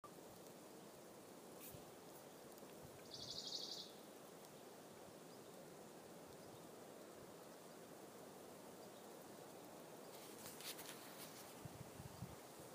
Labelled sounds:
Western Bonelli's Warbler (Phylloscopus bonelli)
- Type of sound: song
- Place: Fie' allo Sciliar, Provincia di Bolzano - Alto Adige, Trentino-Alto Adige, Italy
- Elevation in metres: 1000
- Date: 2016-04-21 15:30
- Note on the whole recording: Bird singing from a conifer near the Sciliar